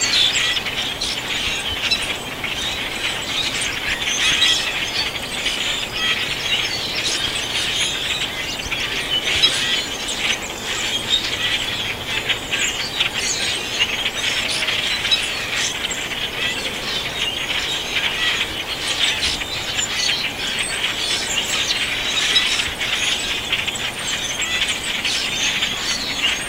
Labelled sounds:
Common Grackle (Quiscalus quiscula)
- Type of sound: call